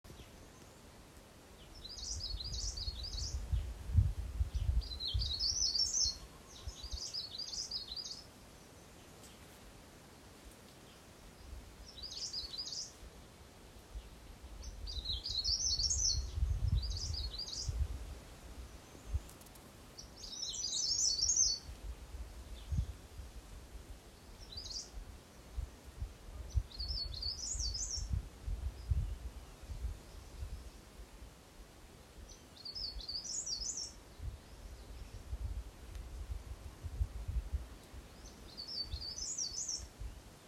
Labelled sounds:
Hainan Leaf Warbler (Phylloscopus hainanus)
- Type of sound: song
- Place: Tian Chi, Jian Feng Ling, Hainan, China
- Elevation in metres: 800
- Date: 2021-09-16 07:26